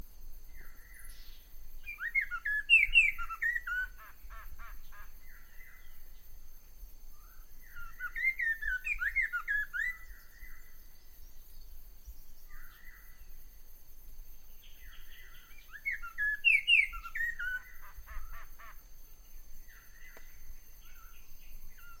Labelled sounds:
Rwenzori Hill Babbler (Sylvia atriceps)
- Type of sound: Song
- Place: Kahuzi-Biega National Park, Mount Bugulumiza, Congo (Democratic Republic)
- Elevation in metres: 2300
- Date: 2012-04-19
- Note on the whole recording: Natural vocalization. Some phrases are duets. Birds seen. Different individual than XC105602